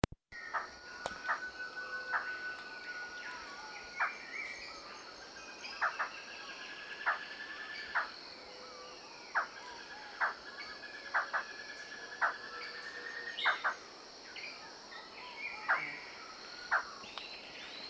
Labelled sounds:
White-shouldered Antshrike (Thamnophilus aethiops)
- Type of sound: call
- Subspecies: atriceps
- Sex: male
- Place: Parauapebas, State of Pará, Brazil
- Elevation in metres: 200
- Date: 2019-09-21 07:30